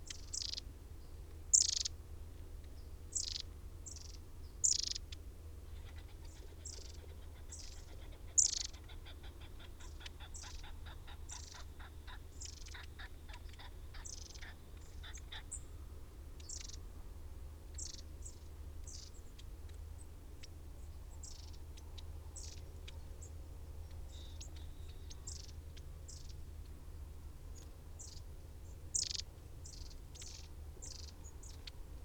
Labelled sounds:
Long-tailed Tit (Aegithalos caudatus)
- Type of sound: call